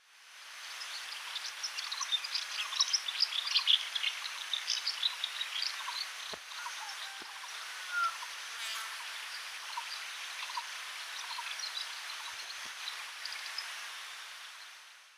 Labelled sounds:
Asian House Martin (Delichon dasypus)
- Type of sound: flight call
- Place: Phou Sam Soum (NE slope), Xiangkhouang, Laos
- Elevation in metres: 1900
- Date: 2023-04-23 15:00